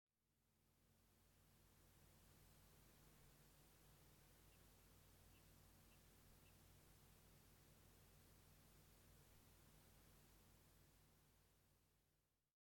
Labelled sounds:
Water Rail (Rallus aquaticus)
- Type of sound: nocturnal flight call
- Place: Rùm, Highland Council, Scotland, United Kingdom
- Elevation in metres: 10
- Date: 2023-02-28 05:15